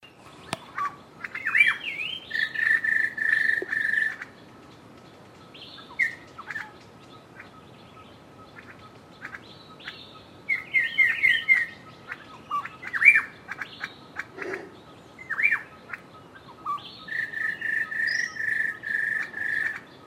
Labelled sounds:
Chorister Robin-Chat (Cossypha dichroa)
- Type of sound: song
- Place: Port Alfred, Western District, Eastern Cape, South Africa
- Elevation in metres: 10
- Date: 2019-03-30 09:00
- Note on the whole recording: A Chorister Robin-chat was sitting in a tree above us in woodland near a river and it was mimicking Black-headed Oriole, Olive Bushshrike and Brown-hooded Kingfisher in between its own calls. This took place in the early morning in autumn on a calm morning